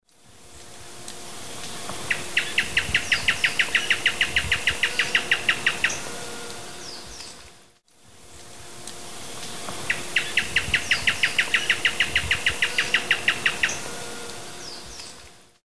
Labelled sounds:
Maranon Crescentchest (Melanopareia maranonica)
- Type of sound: song
- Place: Cajamarca: Las Juntas, Río Tabaconas-Río Chinchipe junction, Peru
- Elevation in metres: 800